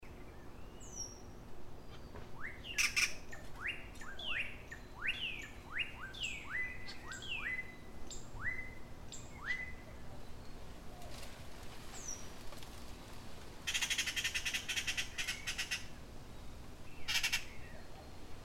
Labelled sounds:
Yucatan Jay (Cyanocorax yucatanicus)
- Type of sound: call
- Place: Playa del Carmen, Solidaridad, Quintana Roo, Mexico
- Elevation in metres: 0
- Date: 2023-04-27 06:30